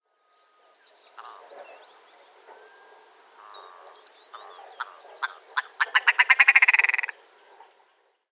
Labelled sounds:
Willow Ptarmigan (Lagopus lagopus)
- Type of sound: song
- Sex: male
- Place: Herøy, Nordland, Norway
- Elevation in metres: 0
- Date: 2015-05-20 08:30